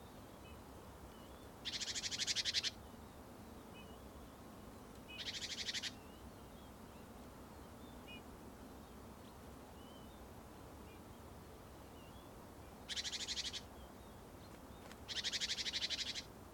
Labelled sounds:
Great Tit (Parus major)
- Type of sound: call
- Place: Gmina Rydzyna (near Tarnowałąka), leszczyński, Greater Poland Voivodeship, Poland
- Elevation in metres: 90
- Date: 2021-11-13 10:33
- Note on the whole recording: Young coniferous forest. Left Recorder. Recorder Zoom H5 + Sennheiser MKE 600. No edit